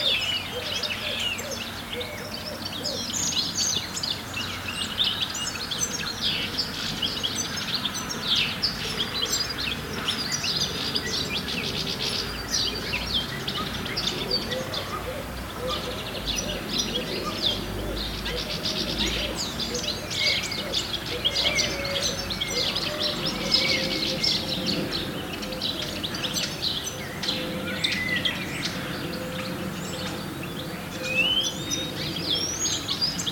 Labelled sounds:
Common Starling (Sturnus vulgaris)
- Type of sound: song